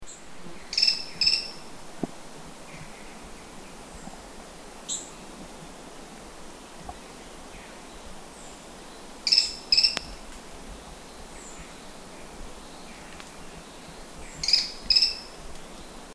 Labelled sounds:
Drab-breasted Bamboo Tyrant (Hemitriccus diops)
- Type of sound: song
- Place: Monte Alegre, Telêmaco Borba, Paraná, Brazil
- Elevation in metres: 850
- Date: 2012-07-26 06:30
- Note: FNJV 29638 - Casa da Floresta